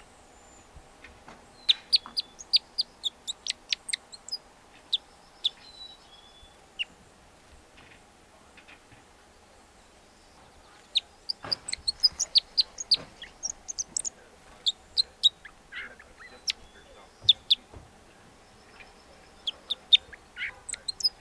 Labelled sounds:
Red Crossbill (Loxia curvirostra)